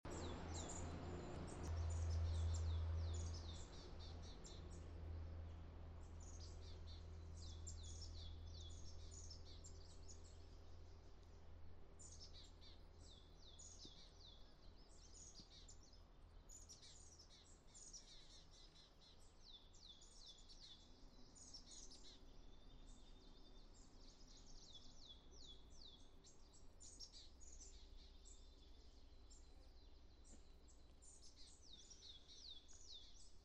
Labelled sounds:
Pere David's Tit (Poecile davidi)
- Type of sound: song
- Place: Below Long Lake, Jiuzhaigou National Park, Sichuan, China
- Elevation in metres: 3000
- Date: 2016-05-29 10:30
- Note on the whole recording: Pair of birds